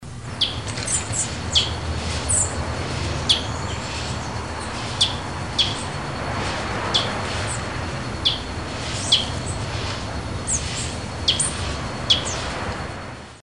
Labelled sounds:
Ruby-crowned Tanager (Tachyphonus coronatus)
- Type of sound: call
- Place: Ubatuba, SP. Praia Vermelha do Sul, Brazil
- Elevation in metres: 5
- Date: 1996-07-25 12:35